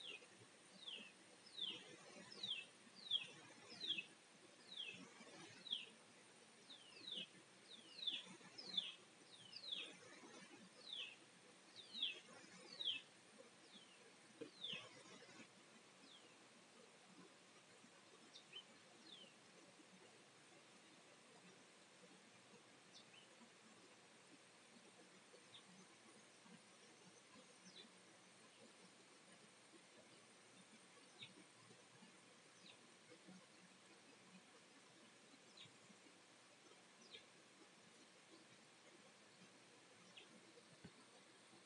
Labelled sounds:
Common Tailorbird (Orthotomus sutorius)
- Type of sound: song